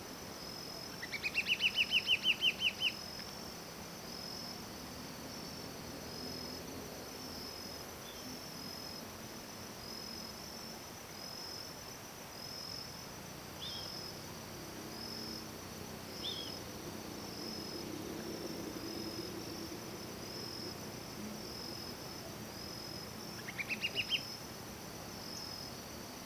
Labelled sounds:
Green-backed Becard (Pachyramphus viridis)
- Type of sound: song
- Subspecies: viridis
- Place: Pousada do Encontro, Bananal, São Paulo, Brazil
- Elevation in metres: 1300
- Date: 2022-03-01 17:30